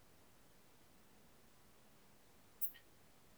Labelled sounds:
Badajoz Saddle Bush-cricket (Ephippigerida laserena)
- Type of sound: calling song
- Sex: male
- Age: adult
- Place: (Extremadura - Caceres); Minas de Miraflores, 2016-06-29 loc 2, Spain
- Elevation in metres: 420
- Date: 2016-07-03 03:14
- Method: studio recording
- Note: Specimen B